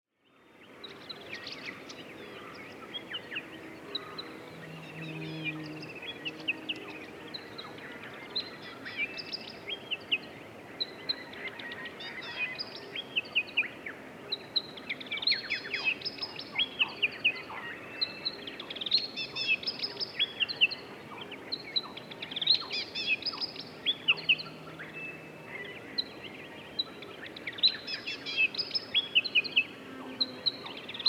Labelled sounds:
Striated Fieldwren (Calamanthus fuliginosus)
- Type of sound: song
- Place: Lune River, Huon Valley Council, Tasmania, Australia
- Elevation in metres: 50
- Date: 2020-11-19 09:30